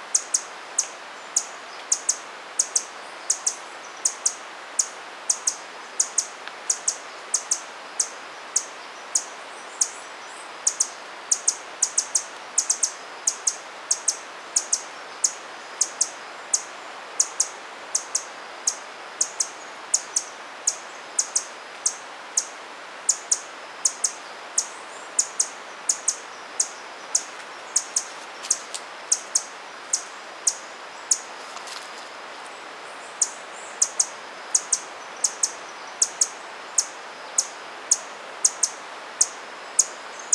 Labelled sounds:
Brown Inca (Coeligena wilsoni)